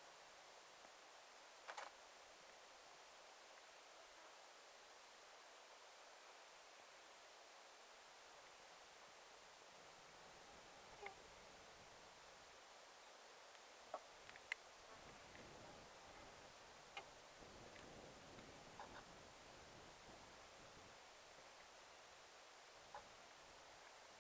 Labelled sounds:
Oriental Plover (Charadrius veredus)
- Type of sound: call